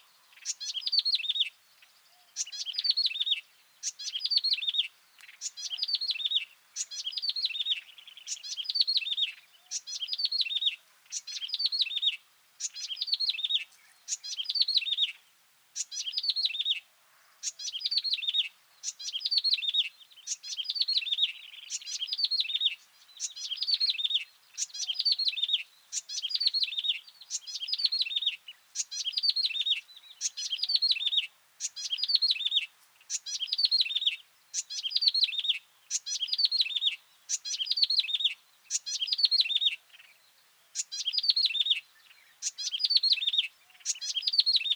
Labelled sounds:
Yellow-bellied Prinia (Prinia flaviventris)
- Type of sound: song